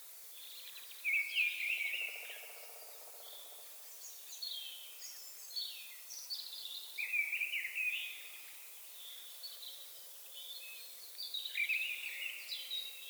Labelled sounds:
Mistle Thrush (Turdus viscivorus)
- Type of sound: song